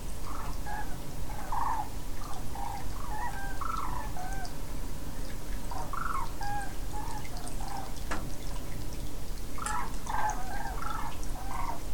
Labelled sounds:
Common Crane (Grus grus)